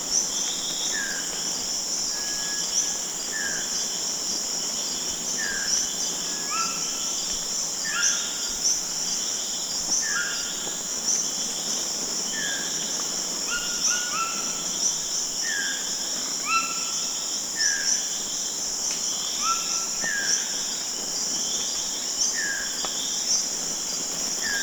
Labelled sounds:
White-throated Toucan (Ramphastos tucanus)
- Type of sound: song